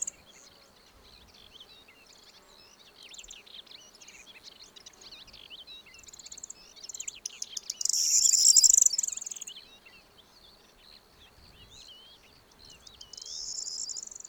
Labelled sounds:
Corn Bunting (Emberiza calandra)
- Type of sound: song